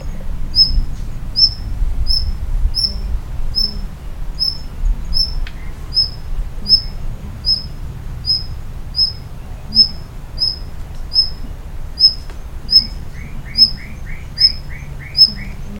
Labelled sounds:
Daurian Redstart (Phoenicurus auroreus)
- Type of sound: call
- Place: Yehliu IBA, Taiwan
- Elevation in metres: 40
- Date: 2015-11-09 09:30